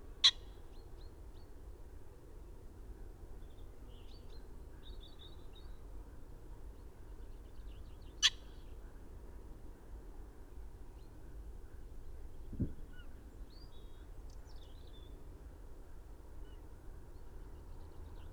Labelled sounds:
Common Pheasant (Phasianus colchicus)
- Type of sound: call